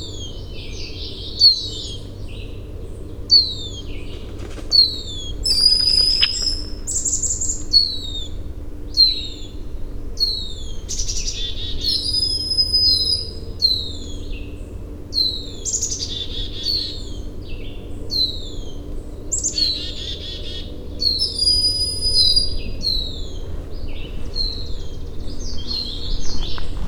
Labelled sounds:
Broad-winged Hawk (Buteo platypterus)